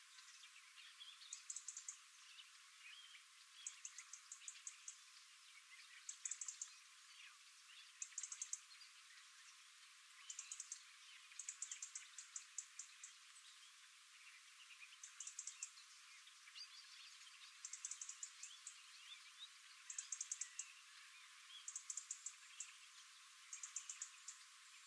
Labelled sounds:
European Robin (Erithacus rubecula)
- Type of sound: call